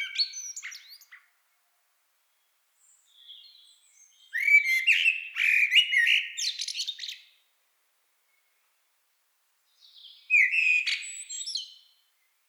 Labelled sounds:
Common Blackbird (Turdus merula)
- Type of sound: dawn song